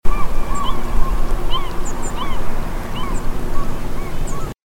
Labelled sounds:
Savannah Sparrow (Passerculus sandwichensis)
- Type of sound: flight call
- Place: Rocky Point Bird Observatory, Metchosin, Vancouver Island, BC, Canada
- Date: 2012-09-01 06:51